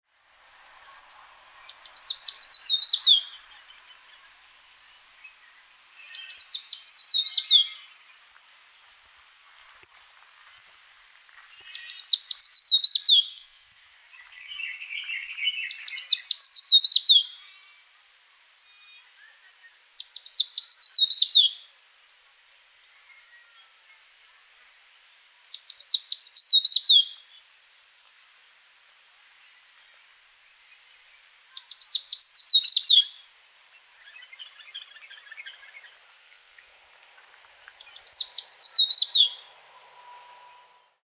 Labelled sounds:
Green Crombec (Sylvietta virens)
- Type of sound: song
- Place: Sempaya, Semuliki National Park, Bundibugyo, Western Region, Uganda
- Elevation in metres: 700
- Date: 2015-03-08 18:42
- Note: One individual singing from small trees at forest edge. Habitat: secondary evergreen forest, field